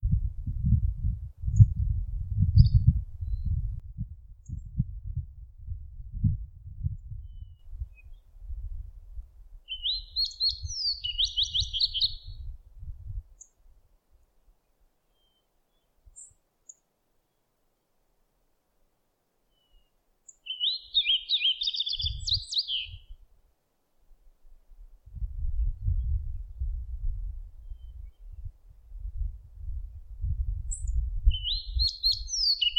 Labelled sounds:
Thick-billed Fox Sparrow (Passerella megarhyncha)
- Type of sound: song
- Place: Manzanita Lake, Lassen National Park, Shasta County, California, United States
- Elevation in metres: 1900
- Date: 2017-07-08 07:00